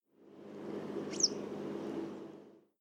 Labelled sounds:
Western Yellow Wagtail (Motacilla flava)
- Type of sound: flight call
- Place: Ireland (near Bog and Warren), Wexford, County Wexford, Ireland
- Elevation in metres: 0
- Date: 2021-04-28 20:00
- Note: Calls from a feldegg intergrade